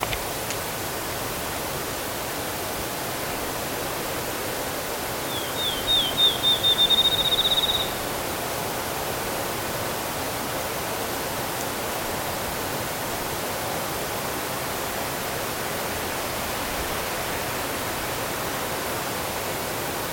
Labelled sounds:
Field Sparrow (Spizella pusilla)
- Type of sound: song
- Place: Great SWamp NWR, Morris County, New Jersey, United States
- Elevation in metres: 70
- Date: 2020-04-10 08:00
- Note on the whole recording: Wildflower fields